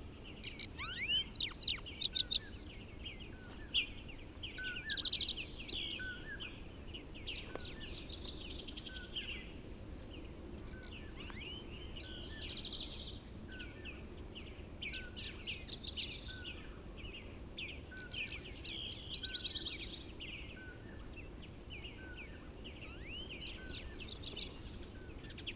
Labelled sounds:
Lark Sparrow (Chondestes grammacus)
- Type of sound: song